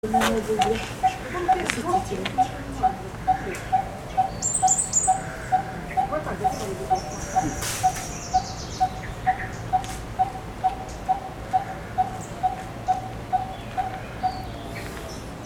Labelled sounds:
Coppersmith Barbet (Psilopogon haemacephalus)
- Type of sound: song
- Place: Tambon Nong Kae, Amphoe Hua Hin, Chang Wat Prachuap Khiri Khan, Thailand
- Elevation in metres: 20
- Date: 2016-01-24 09:00